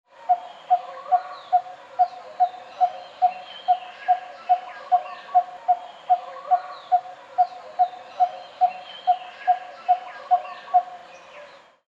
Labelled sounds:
Coppersmith Barbet (Psilopogon haemacephalus)
- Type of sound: song
- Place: Kuala Selangor, Selangor, Malaysia
- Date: 2014-06-08 11:30